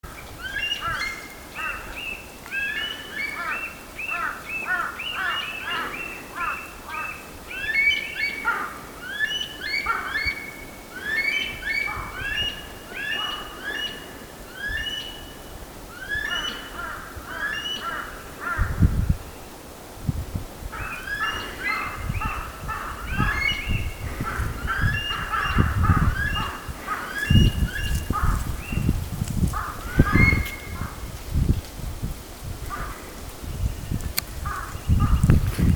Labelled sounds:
Mountain Hawk-Eagle (Nisaetus nipalensis)
- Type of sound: call
- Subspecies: orientalis
- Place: Nadezhdinskiy rayon, Primorskiy kray, Russian Federation
- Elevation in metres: 170
- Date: 2017-03-03 09:30